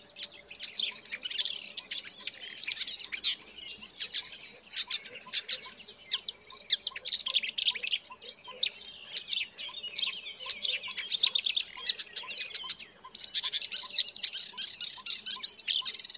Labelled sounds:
Marsh Warbler (Acrocephalus palustris)